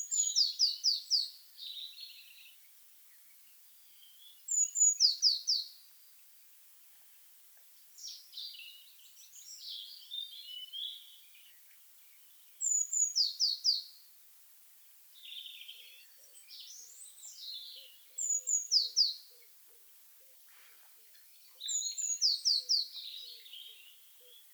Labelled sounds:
Eurasian Blue Tit (Cyanistes caeruleus)
- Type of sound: song